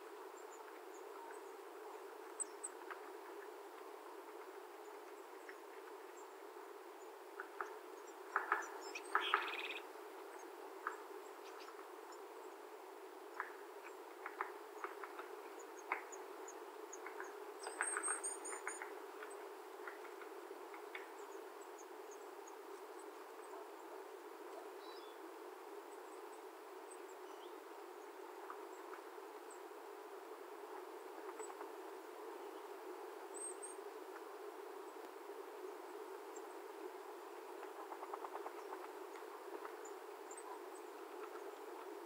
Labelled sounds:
Eurasian Blue Tit (Cyanistes caeruleus)
- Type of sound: call